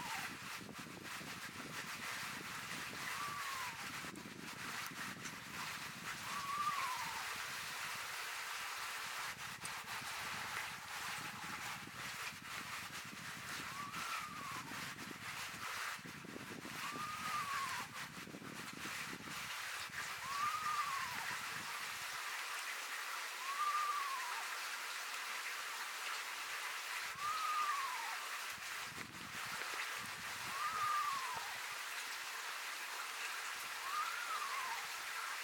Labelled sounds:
Eastern Screech Owl (Megascops asio)
- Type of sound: song